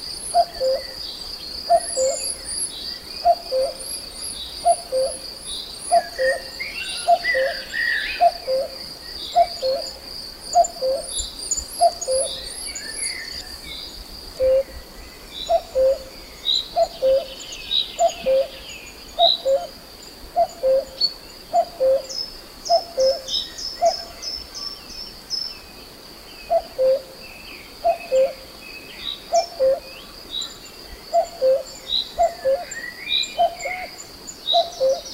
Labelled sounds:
Common Cuckoo (Cuculus canorus)
- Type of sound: song